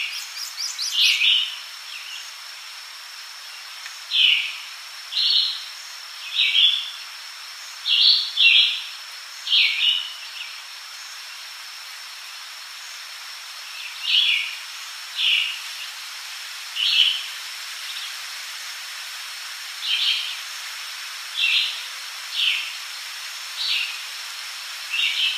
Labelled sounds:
Prothonotary Warbler (Protonotaria citrea)